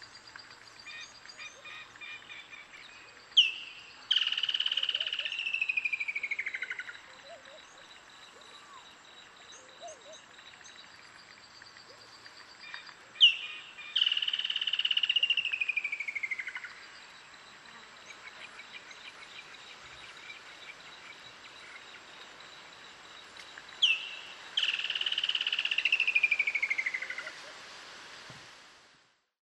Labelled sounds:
Woodland Kingfisher (Halcyon senegalensis)